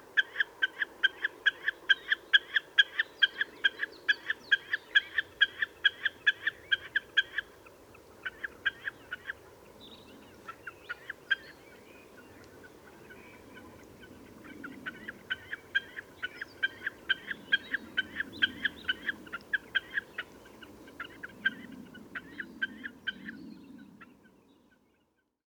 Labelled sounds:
Common Snipe (Gallinago gallinago)
- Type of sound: song